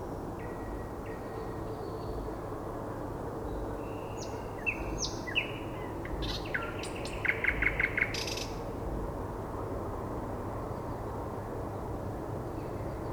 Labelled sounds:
Thrush Nightingale (Luscinia luscinia)
- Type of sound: song